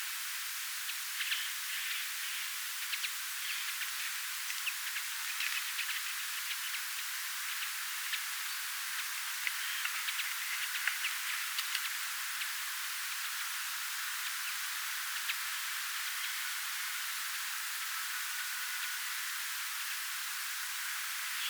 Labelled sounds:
Brambling (Fringilla montifringilla)
- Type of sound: flight call
- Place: Malzéville, Meurthe-et-Moselle, Grand Est, France
- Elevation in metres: 380
- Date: 2017-02-03 16:30